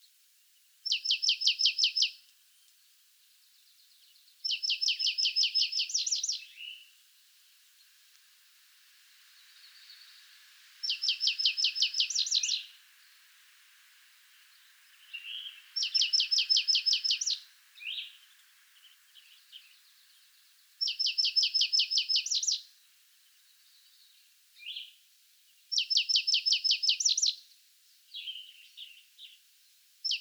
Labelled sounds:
Dark-eyed Junco (Junco hyemalis)
- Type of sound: song